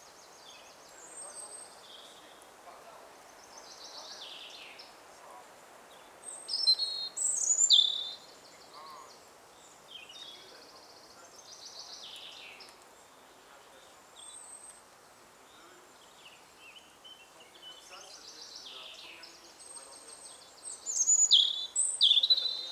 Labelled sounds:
European Robin (Erithacus rubecula)
- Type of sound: song